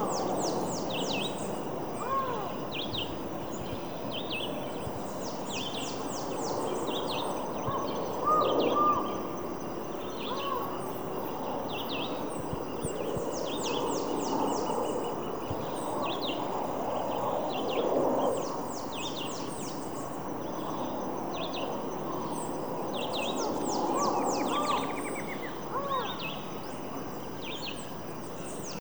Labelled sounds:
Collared Forest Falcon (Micrastur semitorquatus)
- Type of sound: song